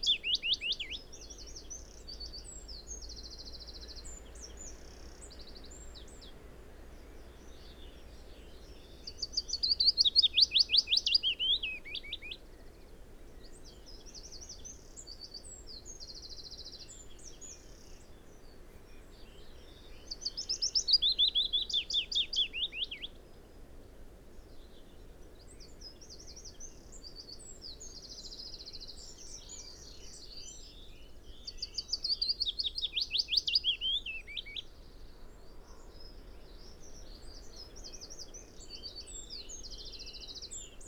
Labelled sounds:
Willow Warbler (Phylloscopus trochilus)
- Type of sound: song